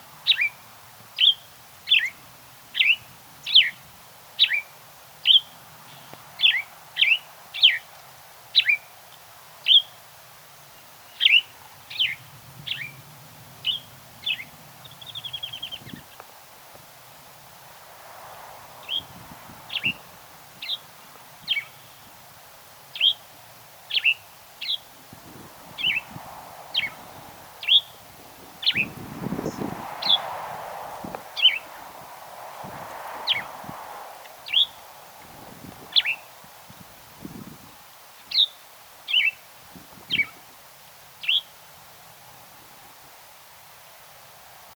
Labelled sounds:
Grey Vireo (Vireo vicinior)